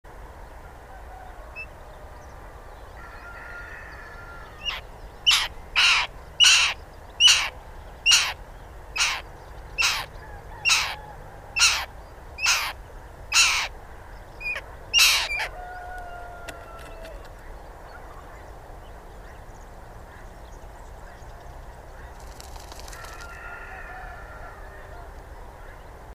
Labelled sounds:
Black-winged Kite (Elanus caeruleus)
- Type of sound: call, flight call
- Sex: female, male
- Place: espartinas, sevilla, andalucía, Spain
- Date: 2017-01-13